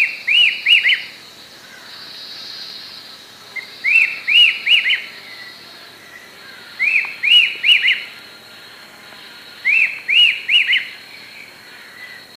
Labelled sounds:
Rufous-tailed Attila (Attila phoenicurus)
- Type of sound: song